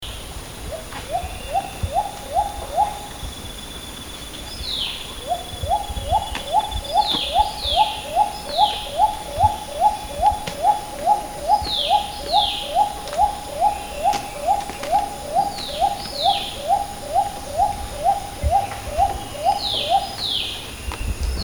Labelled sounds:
Little Cuckoo-Dove (Macropygia ruficeps)
- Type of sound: song
- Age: adult
- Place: Telecom loop. Fraser's Hill (Bukit Fraser), Pahang, Malaysia
- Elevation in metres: 1300
- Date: 2022-06-03 07:00